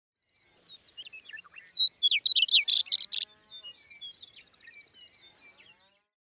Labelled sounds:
Chestnut-collared Longspur (Calcarius ornatus)
- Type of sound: song
- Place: BLM grasslands, north of Glasgow, Valley County, Montana, United States
- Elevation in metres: 850
- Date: 2015-06-05 07:43
- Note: sang once in short flight